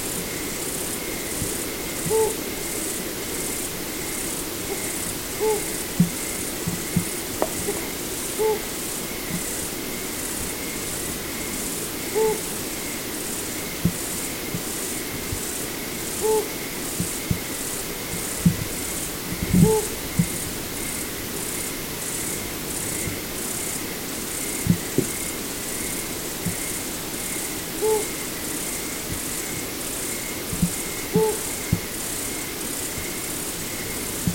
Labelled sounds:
Flammulated Owl (Psiloscops flammeolus)
- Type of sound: call